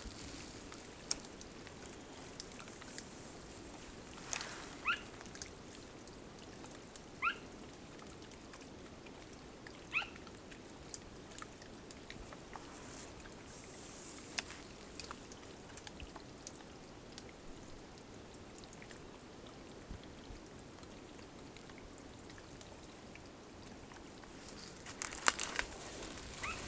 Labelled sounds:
Blackish Tapaculo (Scytalopus latrans)
- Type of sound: song